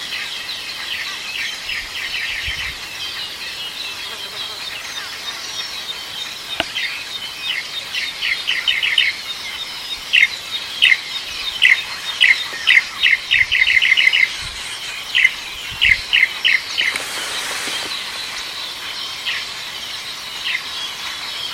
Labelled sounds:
Little Rush Warbler (Bradypterus baboecala)
- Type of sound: call
- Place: Graaff-Reinet, Western District, Eastern Cape, South Africa
- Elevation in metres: 700
- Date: 2017-10-22 08:30